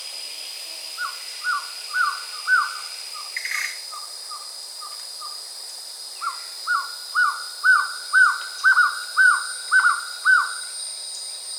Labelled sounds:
Amazonian Trogon (Trogon ramonianus)
- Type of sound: song
- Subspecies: crissalis
- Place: San Jose de Payamino (near San José de Payamino), Cantón de Loreto, Orellana, Ecuador
- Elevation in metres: 340
- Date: 2023-08-29 10:30